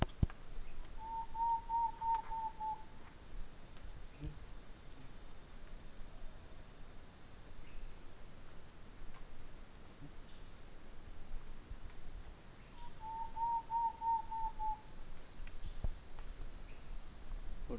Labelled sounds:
Thrush-like Antpitta (Myrmothera campanisona)
- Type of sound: song
- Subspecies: signata
- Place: Nuevo mundo - Orito, Putumayo, Colombia
- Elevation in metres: 1000
- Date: 2016-02-26 10:30